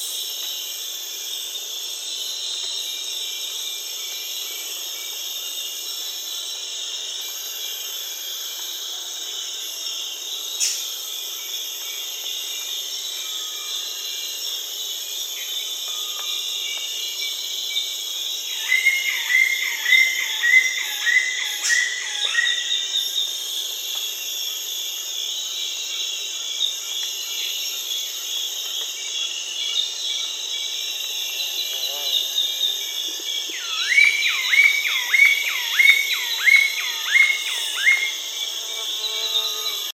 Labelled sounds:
Bar-bellied Woodcreeper (Hylexetastes stresemanni)
- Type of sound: song